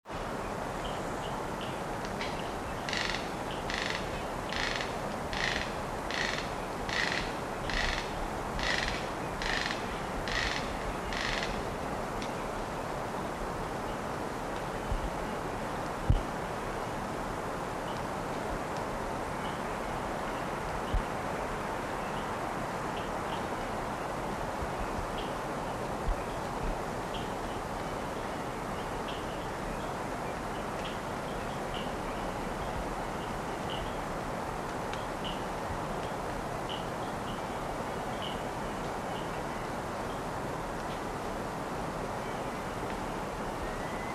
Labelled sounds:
Black-billed Mountain Toucan (Andigena nigrirostris)
- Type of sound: non vocal
- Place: Quebrada San José, Colombia
- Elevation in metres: 2600
- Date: 1994-07-17